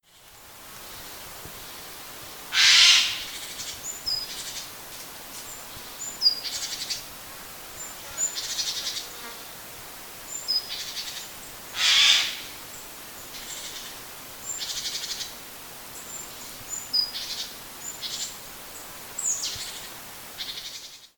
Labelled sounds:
Eurasian Jay (Garrulus glandarius)
- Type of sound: call
- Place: Ripe di Civitella, TE, Italy
- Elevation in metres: 700
- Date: 2016-10-09 12:30
- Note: Mixed woodland